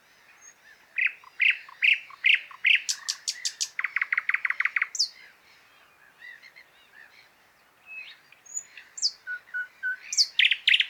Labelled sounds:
Thrush Nightingale (Luscinia luscinia)
- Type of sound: song